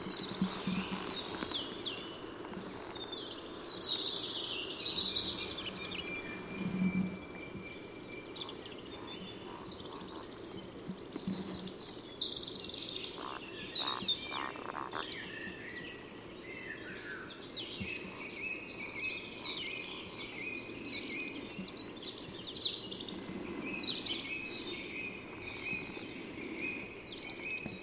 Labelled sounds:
Eurasian Woodcock (Scolopax rusticola)
- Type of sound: song
- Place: Cortébert, Courtelary, Bern, Switzerland
- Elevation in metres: 1300
- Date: 2015-04-25 05:30